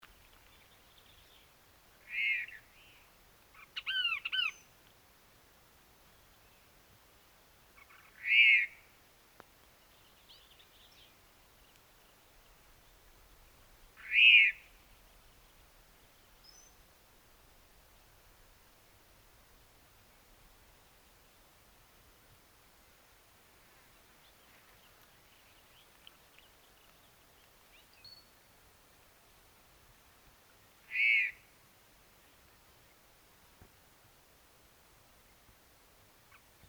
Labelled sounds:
Cassin's Kingbird (Tyrannus vociferans)
- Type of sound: call
- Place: Buenos Aires NWR HQ, Pima County, Arizona, United States
- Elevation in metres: 1100
- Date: 2019-07-29 19:00
- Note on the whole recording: About 15m away in Mesquite bosque